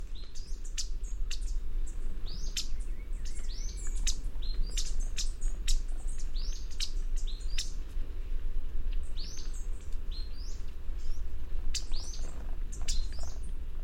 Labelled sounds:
Buff-throated Warbling Finch (Microspingus lateralis)
- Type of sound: call
- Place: Itatiaia National Park (near Itatiaia), Itamonte, Minas Gerais, Brazil
- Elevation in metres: 2000
- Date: 2018-07-07 07:30